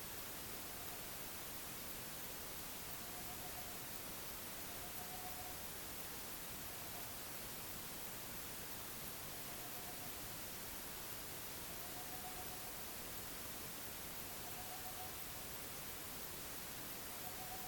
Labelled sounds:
Boreal Owl (Aegolius funereus)